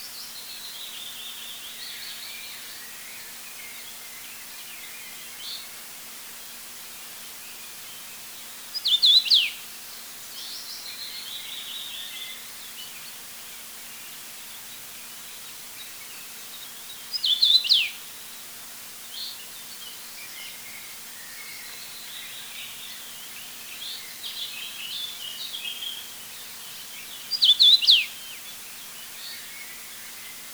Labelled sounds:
Common Rosefinch (Carpodacus erythrinus)
- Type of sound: song